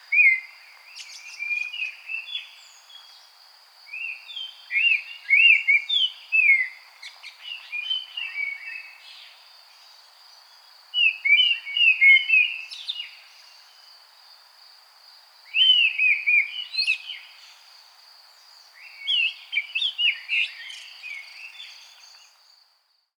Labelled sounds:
Grey-winged Blackbird (Turdus boulboul)
- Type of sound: dawn song